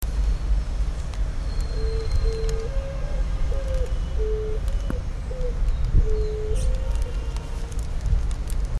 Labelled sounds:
West Peruvian Dove (Zenaida meloda)
- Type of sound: song
- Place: Lima, grounds of Museo de Historia Natural, Peru
- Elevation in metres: 100